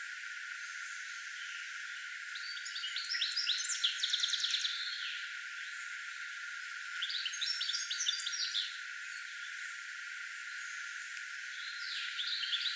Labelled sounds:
European Goldfinch (Carduelis carduelis)
- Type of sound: song